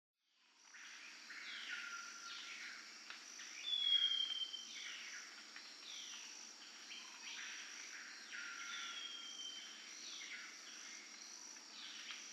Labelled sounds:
Collared Gnatwren (Microbates collaris)
- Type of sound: song
- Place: Manacapuru, Amazonas, Brazil
- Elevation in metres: 30
- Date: 2014-07-18 08:00